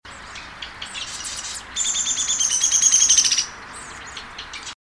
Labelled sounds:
Downy Woodpecker (Dryobates pubescens)
- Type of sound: call
- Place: Swan Lake, Victoria, Vancouver Island, BC, Canada
- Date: 2012-07-11 06:23